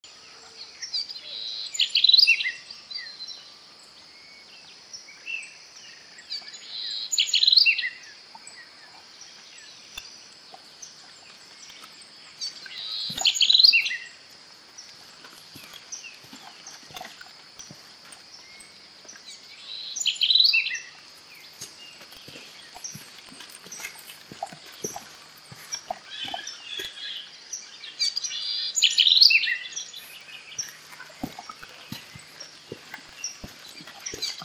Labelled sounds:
House Wren (Troglodytes aedon)
- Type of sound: song
- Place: Silvânia, Goiás, Floresta Nacional de Silvânia., Brazil
- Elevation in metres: 950
- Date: 2018-08-20 6:02